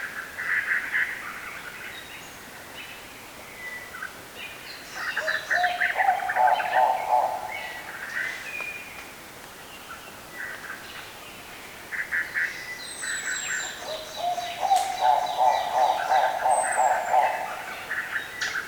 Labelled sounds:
Livingstone's Turaco (Tauraco livingstonii)
- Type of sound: song